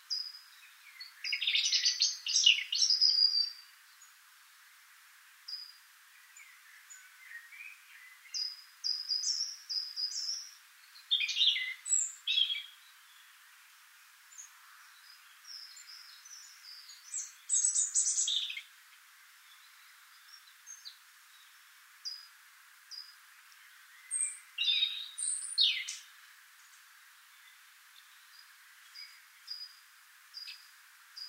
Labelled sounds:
European Robin (Erithacus rubecula)
- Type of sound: song